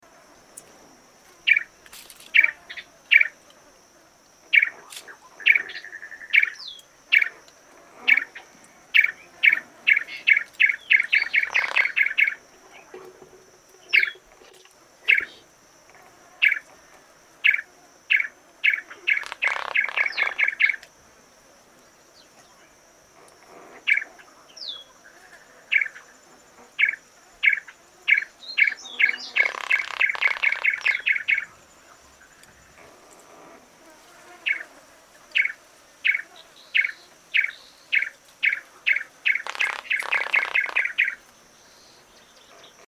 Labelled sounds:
Little Rush Warbler (Bradypterus baboecala)
- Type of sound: song
- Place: Chikuni, Bangweulu, Zambia
- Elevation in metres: 1200
- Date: 2022-09-19 10:00